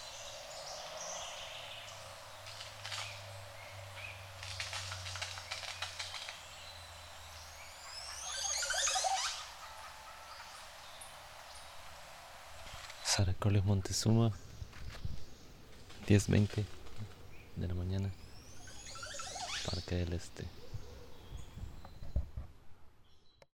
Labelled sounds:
Montezuma Oropendola (Psarocolius montezuma)
- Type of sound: song